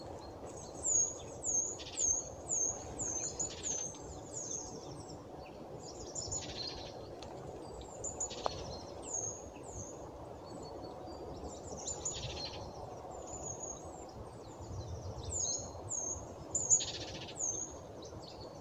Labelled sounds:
Eurasian Treecreeper (Certhia familiaris)
- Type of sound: call
- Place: Darda, Općina Darda, Osijek-Baranja County, Croatia
- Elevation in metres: 90
- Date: 2022-02-10 08:30